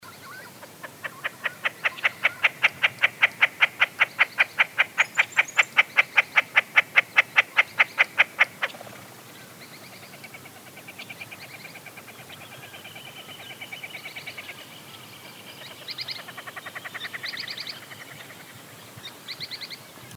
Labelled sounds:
South American Snipe (Gallinago paraguaiae)
- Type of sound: call
- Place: 5 km south of Quinta, RS, Brazil
- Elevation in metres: 5
- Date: 2008-08-01 09:51
- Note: Male, calling while resting on the ground between display flights. After 9 sec, it takes off and starts roding again